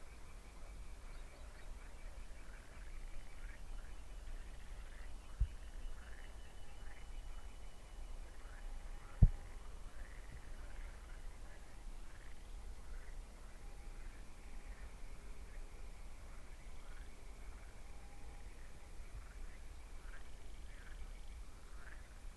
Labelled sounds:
Baillon's Crake (Zapornia pusilla)